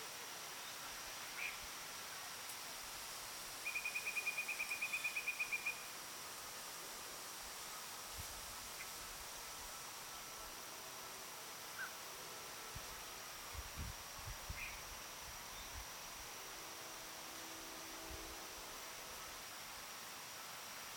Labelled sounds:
Yellow-breasted Chat (Icteria virens)
- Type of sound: song